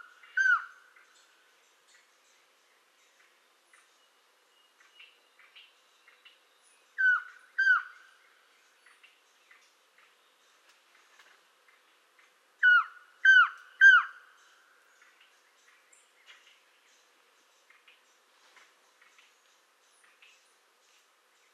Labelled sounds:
Collared Trogon (Trogon collaris)
- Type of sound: song